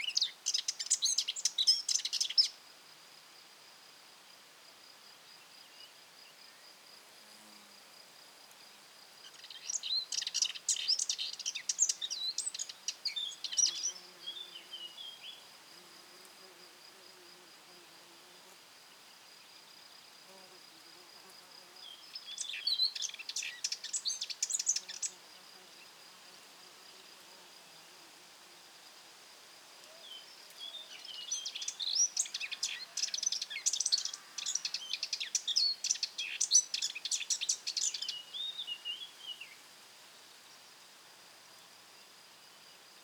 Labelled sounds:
Eastern Subalpine Warbler (Curruca cantillans)